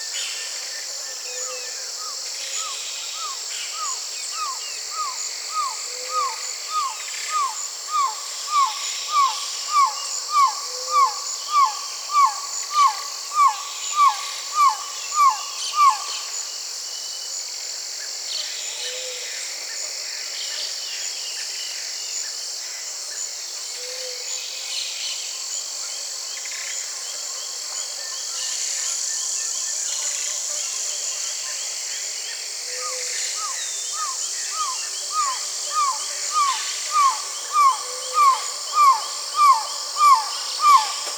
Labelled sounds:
Black-tailed Trogon (Trogon melanurus)
- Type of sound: song
- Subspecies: eumorphus
- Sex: male
- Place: Sani Lodge, Sucumbíos, Ecuador
- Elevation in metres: 240
- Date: 2019-06-25 10:00